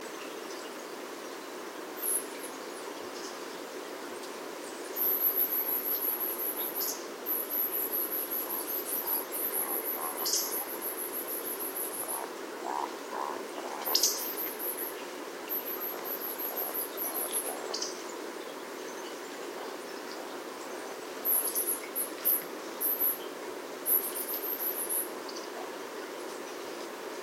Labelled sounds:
Eurasian Woodcock (Scolopax rusticola)
- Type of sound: call, song
- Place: Straumsbukta SNI, Norway
- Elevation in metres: 10
- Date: 2018-07-14 23:00
- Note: Zoom F4 Telinga MKII, 2 woodcocks flying together in the area and the high-pitch song/call occurs together with normal flight call of Eur Woodcock. High pitch call of Shrew sp. Actually myself I can not hear the call, only if I reduce speed in Audacity to 50%